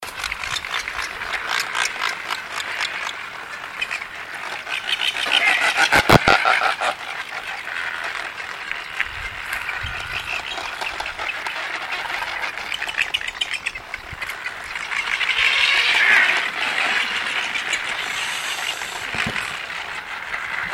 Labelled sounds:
Red-footed Booby (Sula sula)
- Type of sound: call
- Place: Kailua, Honolulu County, Hawaii, United States
- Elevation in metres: 50
- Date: 2014-12-20 18:00